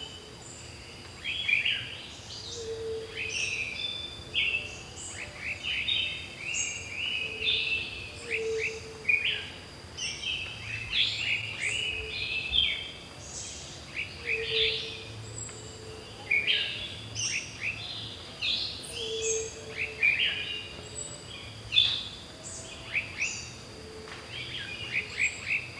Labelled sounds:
Yellow-legged Thrush (Turdus flavipes)
- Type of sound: call